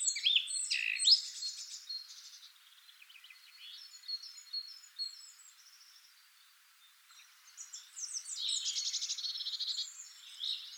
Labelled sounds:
Common Redstart (Phoenicurus phoenicurus)
- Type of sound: song